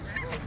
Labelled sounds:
Cackling Goose (Branta hutchinsii)
- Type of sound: call
- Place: Rahway River Park (near Rahway), Union County, New Jersey, United States
- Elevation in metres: 0
- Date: 2023-01-05 13:00